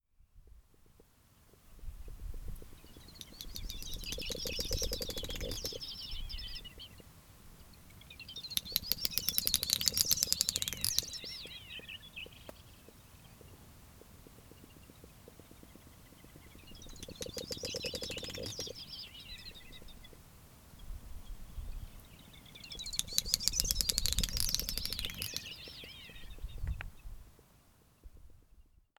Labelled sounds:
Great Snipe (Gallinago media)
- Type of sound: song
- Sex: male
- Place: Levanger, Nord-Trøndelag, Norway
- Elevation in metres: 460
- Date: 2015-06-22 01:00
- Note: 10-12 birds lekking